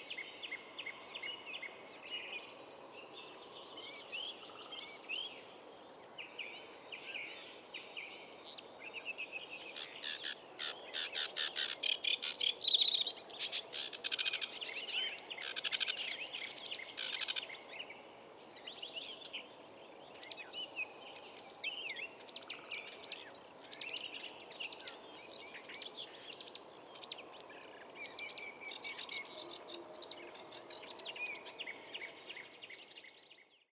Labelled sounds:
Sedge Warbler (Acrocephalus schoenobaenus)
- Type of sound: song